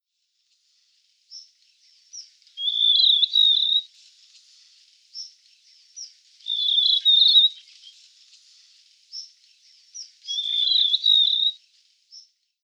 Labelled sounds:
Grey Tit-Flycatcher (Myioparus plumbeus)
- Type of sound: song
- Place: Canghungo, Cacheu, Guinea-Bissau
- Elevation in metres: 20
- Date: 2020-01-12 09:09